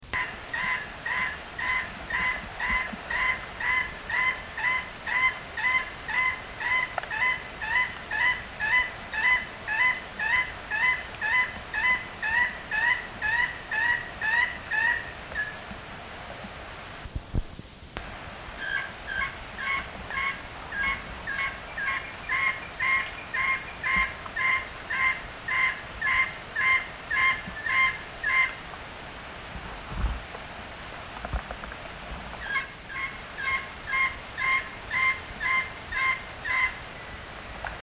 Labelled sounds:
Plate-billed Mountain Toucan (Andigena laminirostris)
- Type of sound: call
- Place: Nariño; La Planada, Colombia